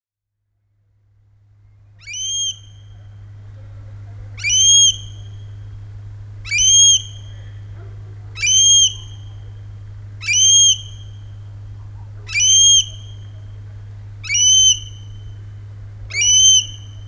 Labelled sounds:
Eurasian Stone-curlew (Burhinus oedicnemus)
- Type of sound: call
- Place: Sa Cabaneta, Illes Balears, Spain
- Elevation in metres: 90
- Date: 2020-05-09 21:19
- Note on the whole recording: Unfiltered 5min of repetitive cries. Different, even cleaner Hi-pass recording of same bird at XC556006